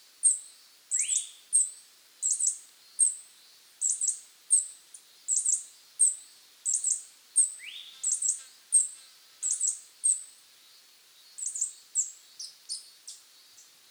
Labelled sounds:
Great-billed Hermit (Phaethornis malaris)